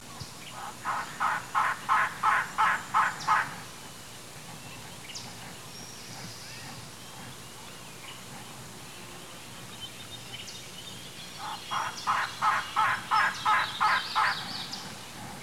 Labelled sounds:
Elegant Trogon (Trogon elegans)
- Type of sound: song
- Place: Cola de Caballo area, Nuevo Leon, Mexico
- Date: 2000-05-29 10:00
- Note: ID certainty 100%. (Archiv. tape 101 side A track 27 seq. A)